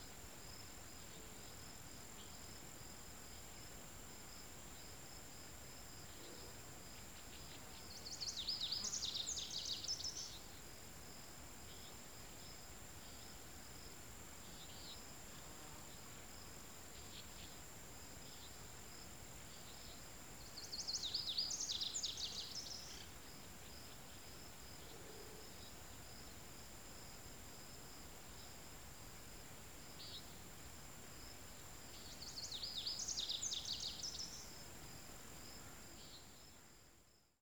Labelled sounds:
Lazuli Bunting (Passerina amoena)
- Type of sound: song